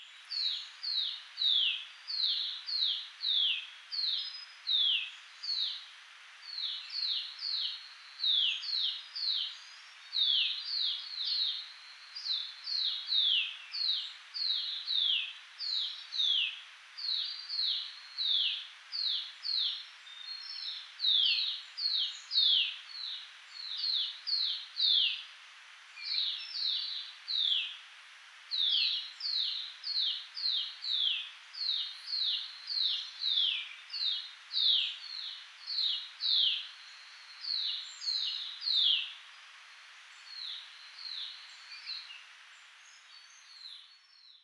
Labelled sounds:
Buff-breasted Babbler (Pellorneum tickelli)
- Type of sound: song
- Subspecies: fulvum
- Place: Nam Kat Yorla Pa (waterfall road), Oudomxay Province, Laos
- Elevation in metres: 800
- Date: 2020-06-16 06:20